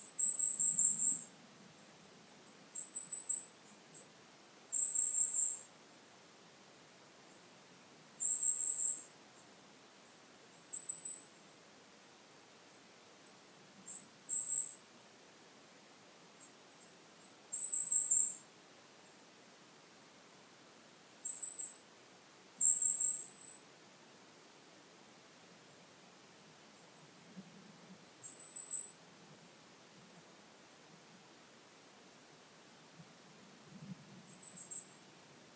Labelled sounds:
Goldcrest (Regulus regulus)
- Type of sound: call